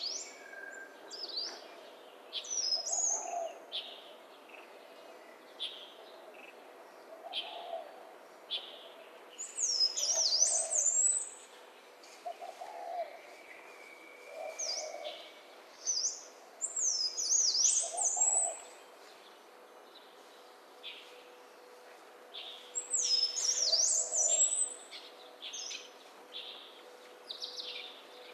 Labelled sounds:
Yellow-browed Warbler (Phylloscopus inornatus)